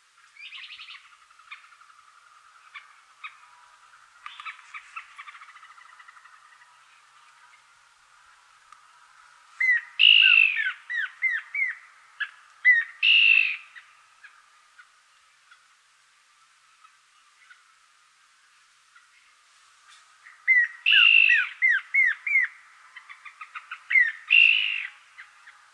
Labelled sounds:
Riparian Antbird (Cercomacroides fuscicauda)
- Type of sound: song